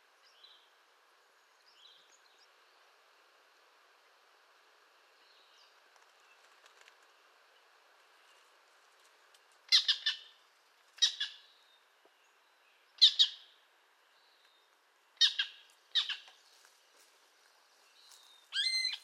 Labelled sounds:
Eared Quetzal (Euptilotis neoxenus)